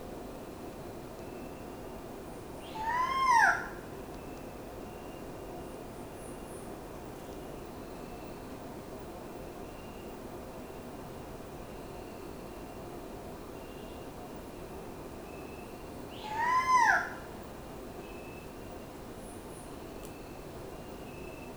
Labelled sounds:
Black-banded Owl (Strix huhula)
- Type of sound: call